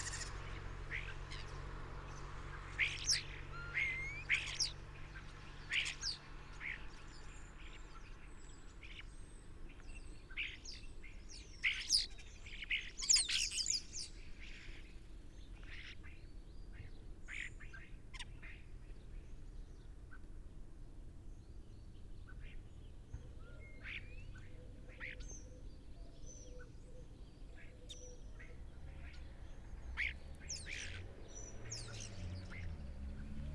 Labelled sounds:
Common Starling (Sturnus vulgaris)
- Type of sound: call, song
- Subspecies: vulgaris
- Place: Ryedale District (near Helperthorpe), North Yorkshire, England, United Kingdom
- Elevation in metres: 80
- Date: 2018-12-26 10:27